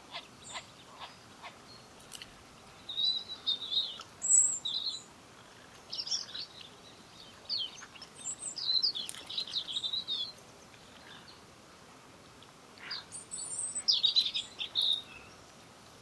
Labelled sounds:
European Robin (Erithacus rubecula)
- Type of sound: song